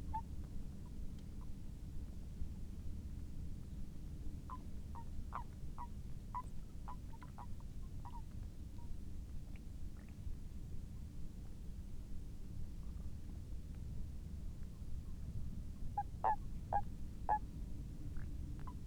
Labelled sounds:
Common Toad (Bufo bufo)
- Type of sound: advertisement call